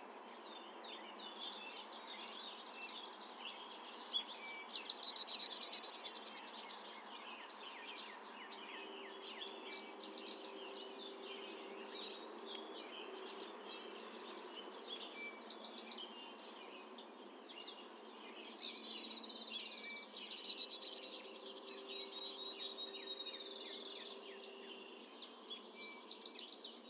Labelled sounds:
Prairie Warbler (Setophaga discolor)
- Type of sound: song